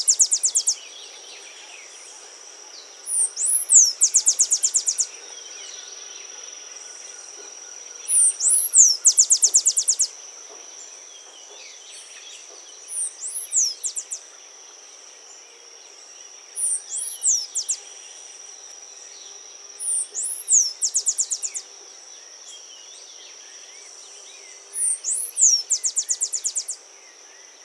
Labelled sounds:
Black-capped Sparrow (Arremon abeillei)
- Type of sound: song